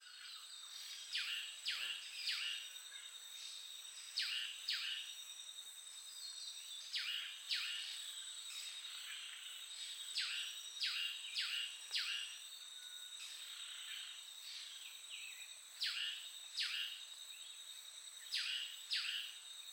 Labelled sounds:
Red-eyed Puffback (Dryoscopus senegalensis)
- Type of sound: call
- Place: Forêt d'Ebogo, Nyong-et-So, Cameroon
- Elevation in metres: 650
- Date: 2015-10-18 13:00
- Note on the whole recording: 2-3 birds together, calling while moving through overgrown forest clearing. Same birds as XC285584